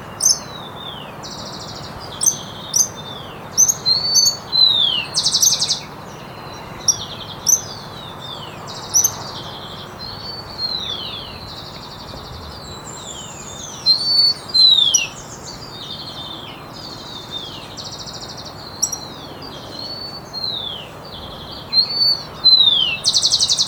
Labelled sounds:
Cattle Tyrant (Machetornis rixosa)
- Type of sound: song